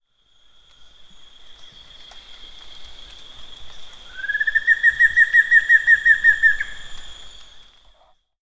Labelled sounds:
Giant Antshrike (Batara cinerea)
- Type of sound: song
- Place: Guaraní, Misiónes, Argentina
- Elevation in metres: 360
- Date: 2018-04-29 08:00